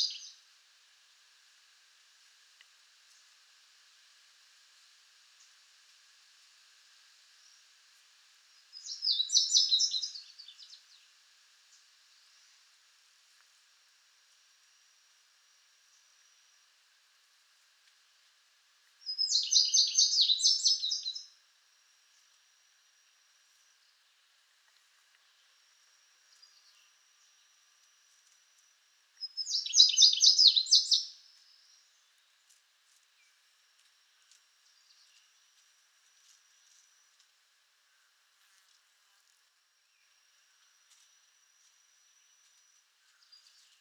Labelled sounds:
Indigo Bunting (Passerina cyanea)
- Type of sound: song